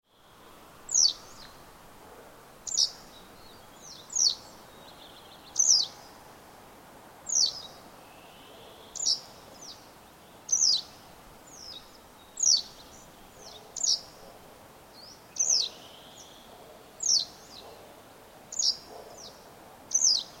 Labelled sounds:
Western Yellow Wagtail (Motacilla flava)
- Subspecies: thunbergi
- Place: Hotelli Kuusamon Portti, Kajaanintie 151, 93999 Kuusamo, Finland
- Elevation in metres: 214
- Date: 2011-06-04 02:14
- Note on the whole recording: Same bird as XC81794